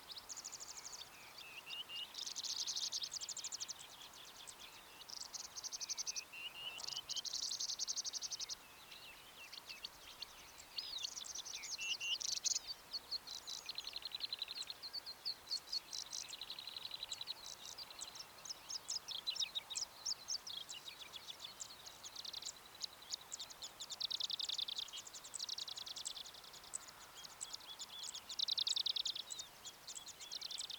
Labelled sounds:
Singing Bush Lark (Mirafra cantillans)
- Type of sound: song
- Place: Al Husayni, Sabyaa, Jazan, Saudi Arabia
- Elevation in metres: 60
- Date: 2021-05-15 06:30